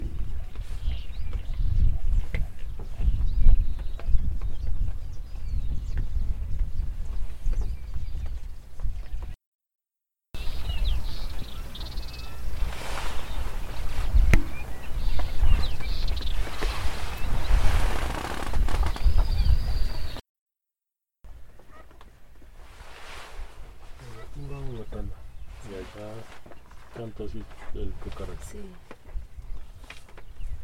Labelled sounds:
Apolinar's Wren (Cistothorus apolinari)
- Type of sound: song
- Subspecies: apolinari
- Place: Sector La Custodia - Daitó, Lago de Tota (5.508, -72.912) - Aquitania, Boyacá, Colombia
- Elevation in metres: 3015
- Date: 2020-01-26 11:00